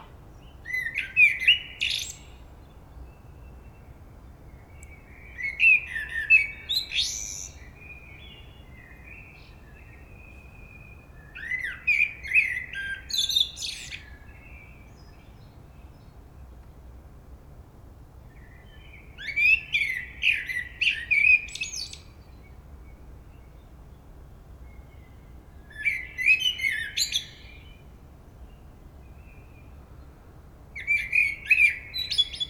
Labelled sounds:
Common Blackbird (Turdus merula)
- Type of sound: song